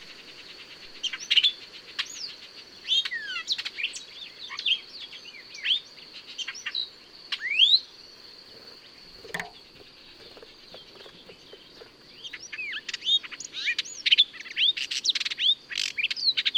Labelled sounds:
Hooded Oriole (Icterus cucullatus)
- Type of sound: dawn song